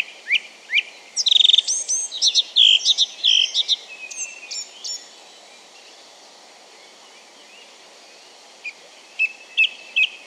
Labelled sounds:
Song Thrush (Turdus philomelos)
- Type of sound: song